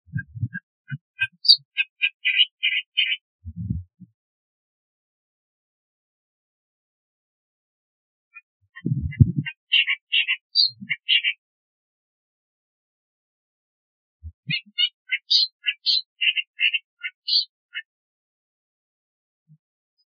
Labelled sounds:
Clamorous Reed Warbler (Acrocephalus stentoreus)
- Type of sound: song
- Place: Morapada, Alibag Taluka, Raigad District, Maharashtra, India
- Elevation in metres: 0
- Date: 2020-03-15 08:34
- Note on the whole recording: The bird was moving in the thick mangrove and Meswak bushes along the road to the Rewas Port. Some transport vehicle noises can be heard. The sound was very clear but I could not see the bird. Minor hum and wind noise filtering done